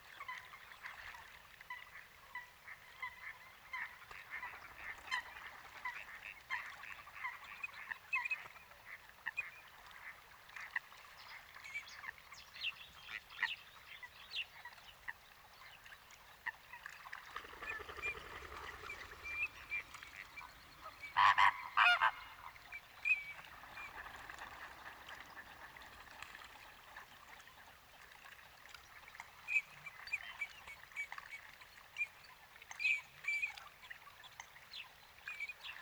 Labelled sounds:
Eurasian Teal (Anas crecca)
- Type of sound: call